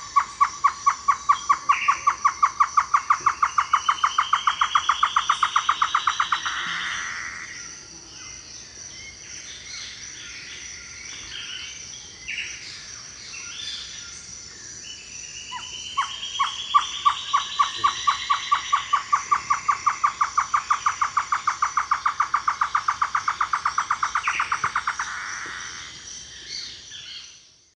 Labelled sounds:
Great Antshrike (Taraba major)
- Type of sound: song